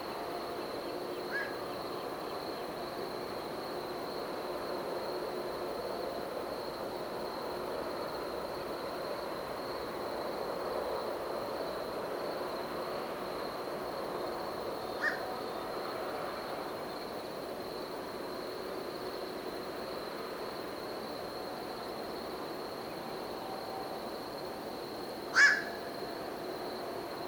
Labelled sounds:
Black-crowned Night Heron (Nycticorax nycticorax)
- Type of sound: nocturnal flight call
- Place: Saint-Rambert-d'Albon, Drôme, Auvergne-Rhône-Alpes, France
- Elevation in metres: 160
- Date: 2020-05-04 03:10